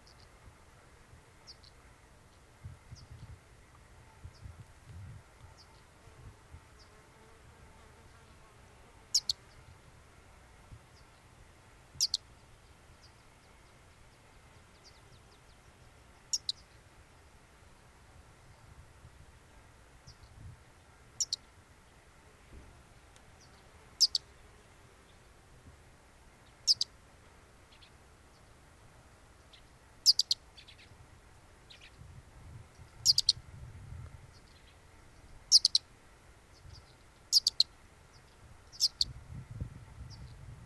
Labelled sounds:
Güldenstädt's Redstart (Phoenicurus erythrogastrus)
- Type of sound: call